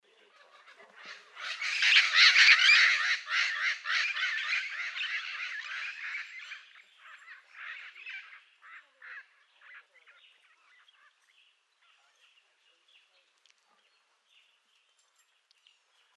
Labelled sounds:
Lilac-crowned Amazon (Amazona finschi)
- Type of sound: call
- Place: Arroyo La Aduana, Álamos, Sonora, Mexico
- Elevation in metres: 600
- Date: 2016-03-20 10:42